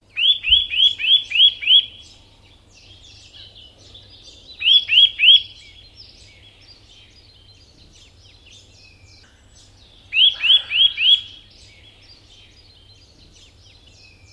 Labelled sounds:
Eurasian Nuthatch (Sitta europaea)
- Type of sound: call
- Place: Penijõe, Lihula Parish, Lääne maakond, Estonia
- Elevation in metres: 0
- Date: 2008-05-05 07:00